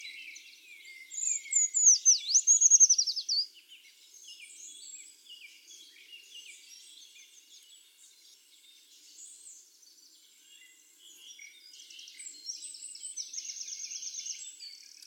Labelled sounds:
Eurasian Treecreeper (Certhia familiaris)
- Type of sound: song
- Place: Arrondissement de Digne-les-Bains (near Seyne), Alpes-de-Haute-Provence, Provence-Alpes-Côte d'Azur, France
- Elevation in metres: 1600
- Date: 2022-05-26 09:00